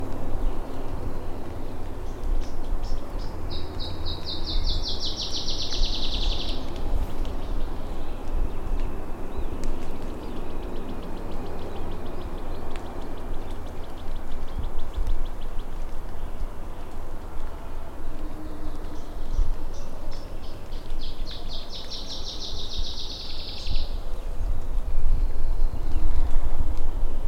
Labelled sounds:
Black-crested Warbler (Myiothlypis nigrocristata)
- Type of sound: song
- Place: Reserva Natural La Cabaña, Tunja, Boyacá, Colombia
- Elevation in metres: 2900
- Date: 2019-04-20 08:03